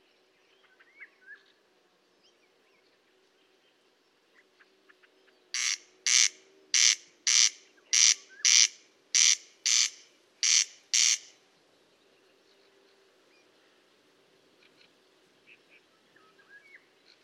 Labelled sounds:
Corn Crake (Crex crex)
- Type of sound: song